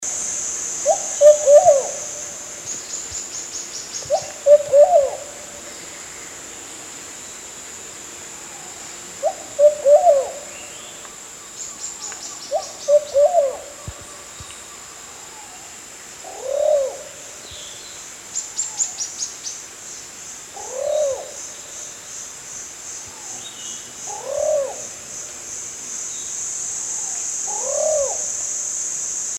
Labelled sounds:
Plumbeous Pigeon (Patagioenas plumbea)
- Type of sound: call, song
- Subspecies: bogotensis
- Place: Napo: Napo Galeras, Ecuador
- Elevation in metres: 1175
- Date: 2005-04-04 10:25